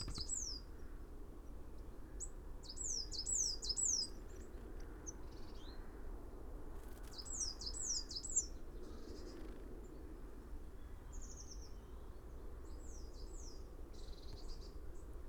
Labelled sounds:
Coal Tit (Periparus ater)
- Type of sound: song
- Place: Ryedale District (near West Lutton), North Yorkshire, England, United Kingdom
- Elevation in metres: 90
- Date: 2016-09-05 07:22
- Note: Coal tit song ... not filtered ... parabolic ... background noise